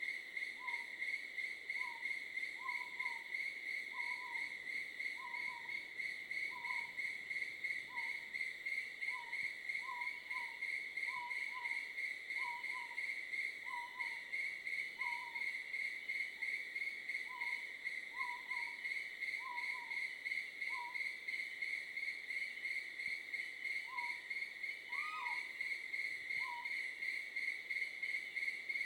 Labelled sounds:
Sao Tome Scops Owl (Otus hartlaubi)